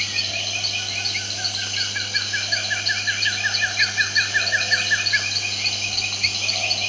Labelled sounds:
Buff-throated Woodcreeper (Xiphorhynchus guttatus)
- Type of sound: call
- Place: Cocha Cashu Biological Station, Manu National Park, Peru
- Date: 2001-09-28 05:40